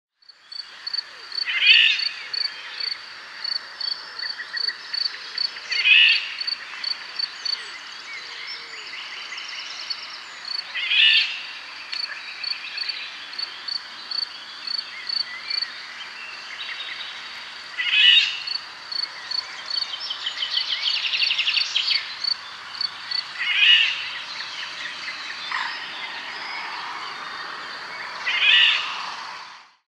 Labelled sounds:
Eurasian Golden Oriole (Oriolus oriolus)
- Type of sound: call
- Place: Villars-les-Dombes, Ain, Rhône-Alpes, France
- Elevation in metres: 280
- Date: 2011-05-21